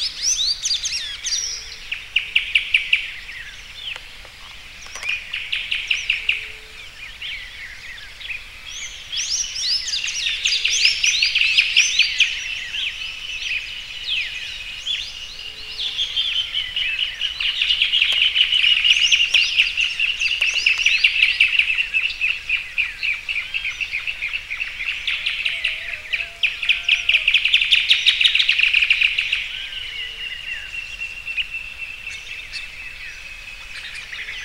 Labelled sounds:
Band-tailed Hornero (Furnarius figulus)
- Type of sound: song